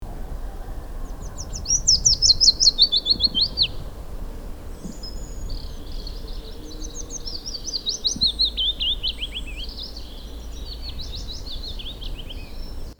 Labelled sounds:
Willow Warbler (Phylloscopus trochilus)
- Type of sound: song
- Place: Lérouville, Meuse, Alsace-Champagne-Ardenne-Lorraine, France
- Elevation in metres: 240
- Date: 2016-04-10 14:30
- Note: In willows in an ancient rock extraction